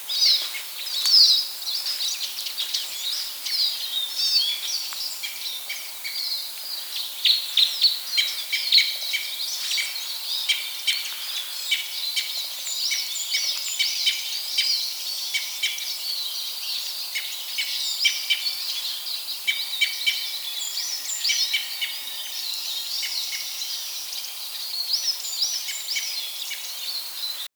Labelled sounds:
Red Crossbill (Loxia curvirostra)
- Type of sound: call, flight call
- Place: forest near Hagenheim/Hofstetten (near Landsberg), Upper Bavaria, Bavaria, Germany
- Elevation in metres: 700
- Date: 2016-02-09 11:18
- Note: In this winter there are a lot of Crossbills in our region. Today morning I heard in the nearby wood these calls in the top of high spruces. I am not familiar with the voices of young Crossbills and I first thought, it could be the begging calls of fledged Crossbills. Specially, because I heard long series of these calls in short intervalls. But the discussion in the forum convinced me, that these calls (which I never heard before) are probably exciting calls of adult Crossbills. Mating? Or because a hawk was roaming through the wood? But why in relatively regular intervalls? Same place, same situation, look at XC304228, XC304230, XC302829. At 0:07 "normal" flight calls from an adult. Weather: relatively warm since long, the spruces have a lot of cones. HPF